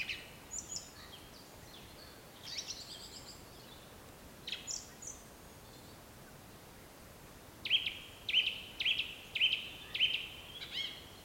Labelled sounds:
Song Thrush (Turdus philomelos)
- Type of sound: song